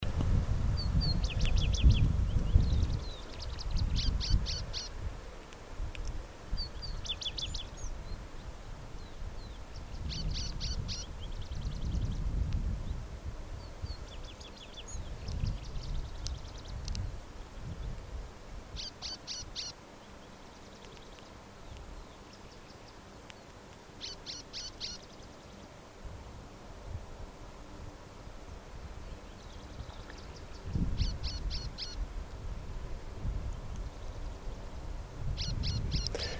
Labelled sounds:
Aberdare Cisticola (Cisticola aberdare)
- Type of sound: call, song
- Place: Fishing Lodge, Aberdares National Park, Kenya
- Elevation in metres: 3000
- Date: 2013-03-30 14:00
- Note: Hunter's Cisticola calling at the beginning